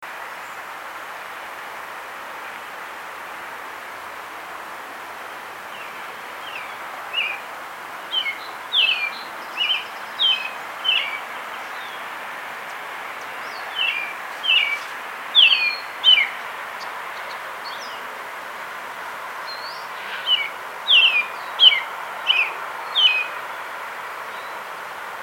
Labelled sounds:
American Robin (Turdus migratorius)
- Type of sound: song
- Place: Willamette Bluff, North Portland, Multnomah County, Oregon, United States
- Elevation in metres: 50
- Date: 2019-05-03 14:39
- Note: Recording amplified. High pass filter used